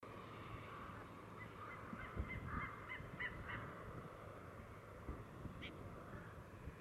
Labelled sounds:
Steller's Sea Eagle (Haliaeetus pelagicus)
- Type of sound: call
- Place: Nemuro-shi, Hokkaidō, Japan
- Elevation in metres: 0
- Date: 2015-01-21 15:30